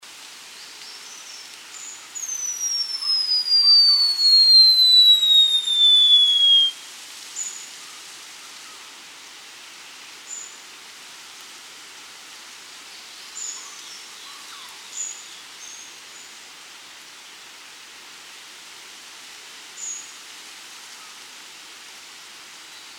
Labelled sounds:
Sharpbill (Oxyruncus cristatus)
- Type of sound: song
- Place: Rio de Janeiro; Serra do Orgaos NP, Brazil
- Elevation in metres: 1000
- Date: 2002-09-12 07:06
- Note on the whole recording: Pedra do Sino trail. Montane forest. Same birds as in XC82313